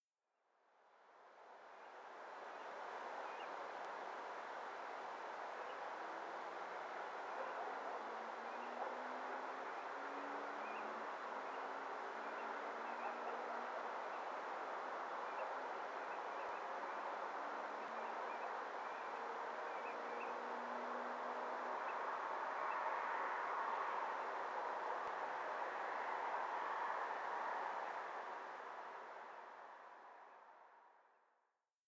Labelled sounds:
Common Ringed Plover (Charadrius hiaticula)
- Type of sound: nocturnal flight call
- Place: Poznań, Poznań, wielkopolskie, Poland
- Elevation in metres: 90
- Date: 2019-08-03 03:20
- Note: At least 2 individuals flying. High Pass Filter (24dB/500Hz)